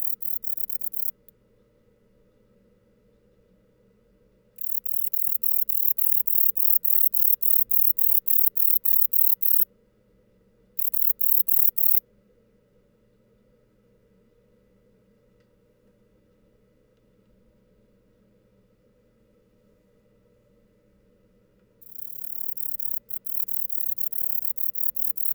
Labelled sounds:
Bicolorana bicolor
- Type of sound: calling song